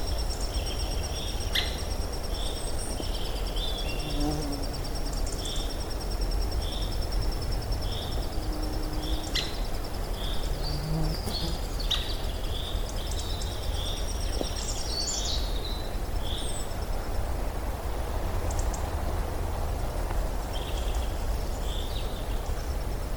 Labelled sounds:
Eurasian Three-toed Woodpecker (Picoides tridactylus)
- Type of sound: call